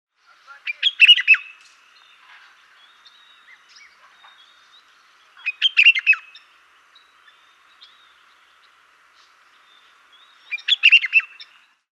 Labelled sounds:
Common Bulbul (Pycnonotus barbatus)
- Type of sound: song
- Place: Awash National Park, Ethiopia
- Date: 2015-12-05 7:00